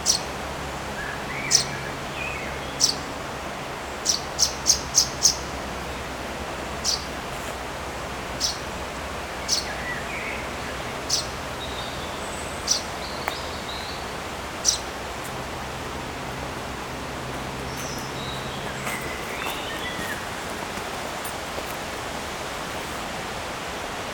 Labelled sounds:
Common Chaffinch (Fringilla coelebs)
- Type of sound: begging call